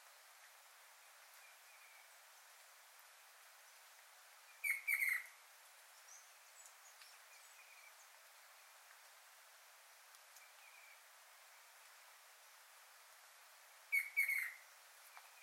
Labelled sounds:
Equatorial Antpitta (Grallaria saturata)
- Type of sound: song